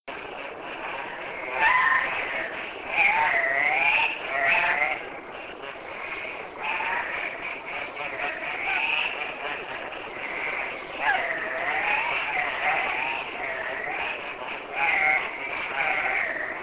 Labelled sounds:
Andean Cock-of-the-rock (Rupicola peruvianus)
- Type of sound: song
- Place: San Isidro - Andes, Venezuela
- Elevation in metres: 1600
- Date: 1996-02-25 00:00
- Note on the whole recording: Males displaying at LEK!